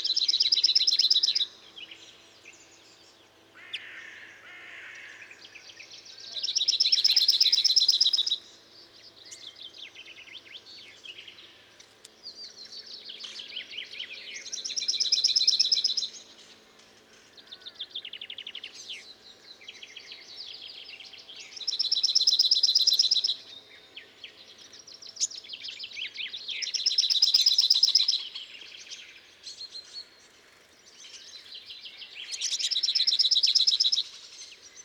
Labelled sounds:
Cirl Bunting (Emberiza cirlus)
- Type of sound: song